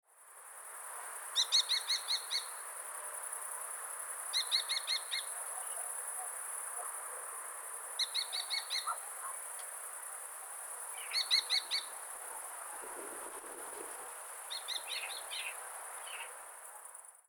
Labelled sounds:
Common Kestrel (Falco tinnunculus)
- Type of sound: flight call
- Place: Gmina Wieczfnia Kościelna (near Mława), mławski, mazowieckie, Poland
- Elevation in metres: 140
- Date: 2016-07-04 19:00